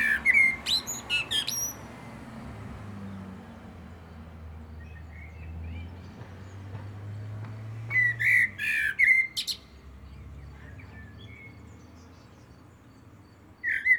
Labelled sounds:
Common Blackbird (Turdus merula)
- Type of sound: song